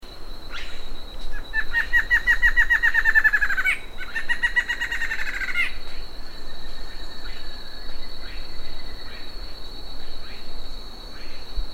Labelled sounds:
Chestnut-backed Antshrike (Thamnophilus palliatus)
- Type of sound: song
- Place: Reserva Ecológica de Guapi Açu (REGUA), RJ, Brazil
- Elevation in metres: 30
- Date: 2014-08-06 09:07